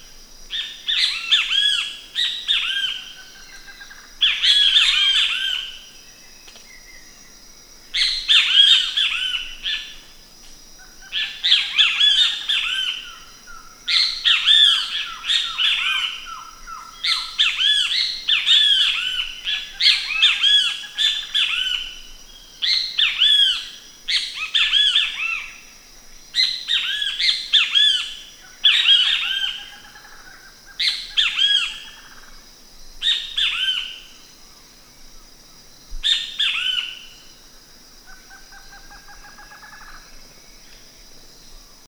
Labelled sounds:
Great Kiskadee (Pitangus sulphuratus)
- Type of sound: canto